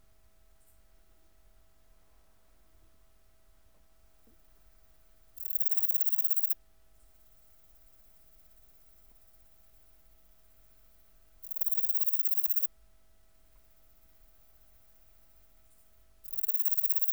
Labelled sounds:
Pyrenean Bush-cricket (Antaxius hispanicus)